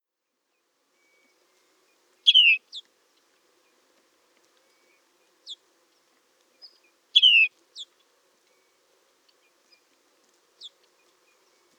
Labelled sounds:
Lapland Longspur (Calcarius lapponicus)
- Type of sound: alarm call, call
- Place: Särvvålen, Storsjö, Härjedalen, Sweden
- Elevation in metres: 900
- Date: 2020-07-16 21:12
- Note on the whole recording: Recorded: General observations: Alpine moor with bogs. Male calling from the ground. Female also seen. Possibly calls by both sexes. Recording remarks: NatureGuides (2020) renders the main alarm call as TEE-hü and chu (or tschü) is described as a main pair-contact call. Shirihai and Svensson (2018) describes the tihü call as "feeble" and is expected to be heard at nest site. The chu is describes as a main call for the species (although as a flight call) and the tjüb call as a call given when birds are disturbed in territory. Also according to Shirihai and Svensson (2018) variability in the composition of calls is to be expected and a medley of calls "may be given when disturbed in territory". Other distinguishable species: Sound classification and rendering: NatureGuides, 2020, Birds of Western Palearctic, AppStore; Shirihai and Svensson, 2018, Handbook of Western Paleartic Birds - Passerines, Helm. Recording equipment: Dodotronic Hi-sound Stereo AOL Parabolic Microphone, Olympus LS-P4 Recorder